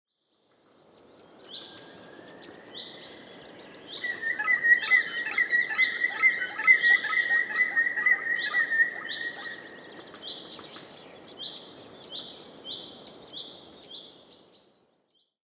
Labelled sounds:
Common Greenshank (Tringa nebularia)
- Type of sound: song
- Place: Älvdalen Municipality, Dalarna County, Sweden
- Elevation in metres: 700
- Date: 2022-05-29 06:30